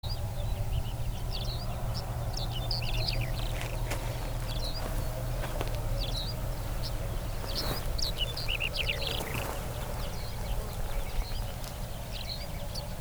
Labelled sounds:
Red-headed Bunting (Emberiza bruniceps)
- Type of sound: song
- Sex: male
- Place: Yrgyz District, Aktobe, Kazakhstan
- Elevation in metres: 120
- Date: 2014-05-17 04:30